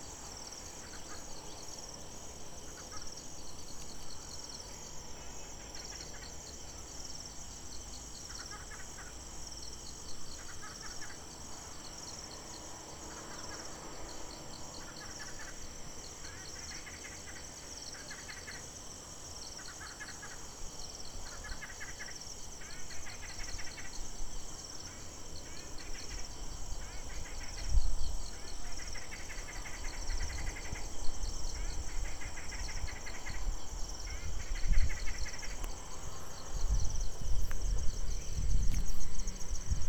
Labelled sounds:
Falkenstein's Greenbul (Chlorocichla falkensteini)